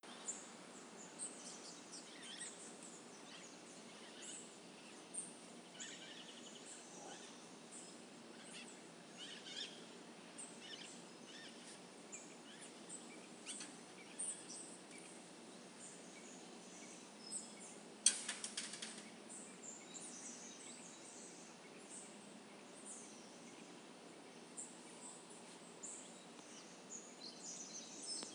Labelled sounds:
Scarlet-fronted Parakeet (Psittacara wagleri)
- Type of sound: song
- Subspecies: transilis
- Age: adult
- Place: Residencias Ducal, boulevard Raul Leoni, urbanizacion Caurimare, municipio Baruta, Caracas, Miranda, Venezuela
- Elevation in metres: 900
- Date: 2019-12-01 06:36